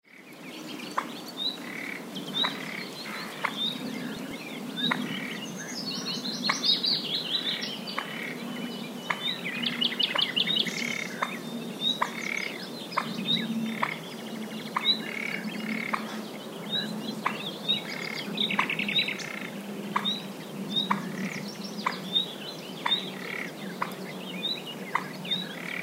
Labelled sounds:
Common Moorhen (Gallinula chloropus)
- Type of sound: call
- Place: Prinsenweg k3, Meijendel, Wassenaar, ZH, Netherlands
- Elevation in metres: 3
- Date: 2011-05-09 09:15
- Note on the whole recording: Soft 'duck'-calls. Recording distance ca 15 m. [52.133, 4.324]